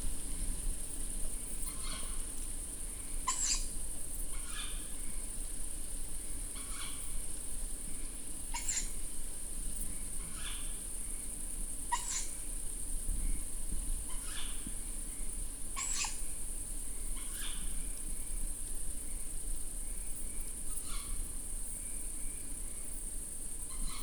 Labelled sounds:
Tawny Owl (Strix aluco)
- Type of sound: call